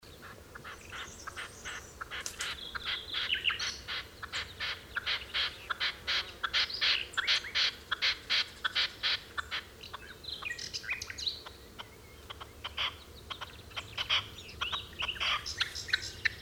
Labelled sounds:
Red-legged Partridge (Alectoris rufa)
- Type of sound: song
- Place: Serra de Rubió, Anoia, Catalunya, Spain
- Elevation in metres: 800
- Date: 2023-06-27 09:00